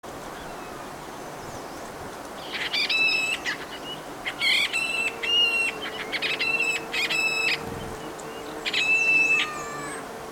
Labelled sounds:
Siberian Nuthatch (Sitta arctica)
- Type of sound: begging call, call
- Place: Momskiy Natsional'nyy Ulus, Sakha Republic, Russian Federation
- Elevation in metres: 420
- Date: 2021-06-18 09:30